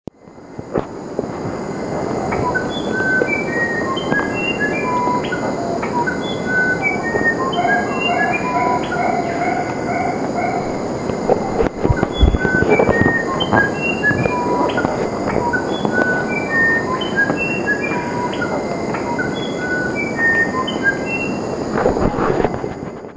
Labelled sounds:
Musician Wren (Cyphorhinus arada)
- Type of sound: song
- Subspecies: transfluvialis
- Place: Pueblo Nuevo, Mitú, Colombia
- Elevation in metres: 200
- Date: 2019-01-12 11:00